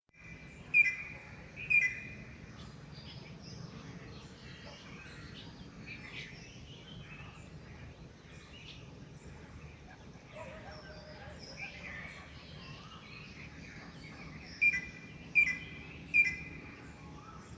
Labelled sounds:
Greater Racket-tailed Drongo (Dicrurus paradiseus)
- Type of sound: call, song
- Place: Bardez (near Penha de França), North Goa, Goa, India
- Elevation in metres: 40
- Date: 2018-02-28 07:37